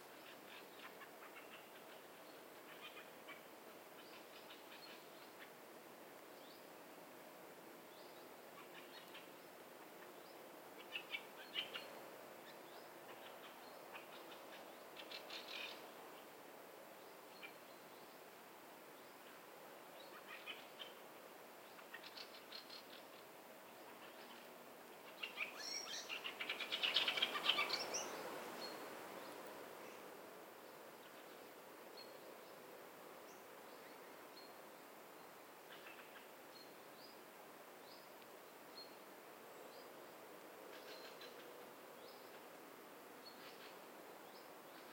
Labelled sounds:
Fieldfare (Turdus pilaris)